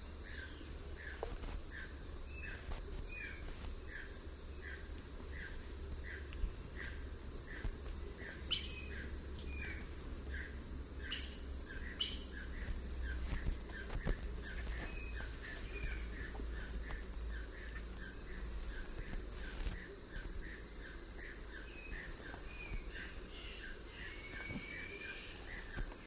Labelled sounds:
Collared Aracari (Pteroglossus torquatus)
- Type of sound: song